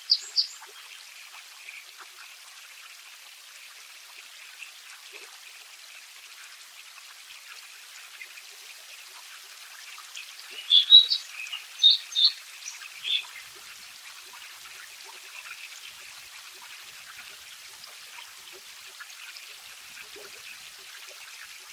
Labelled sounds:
Common Redstart (Phoenicurus phoenicurus)
- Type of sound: song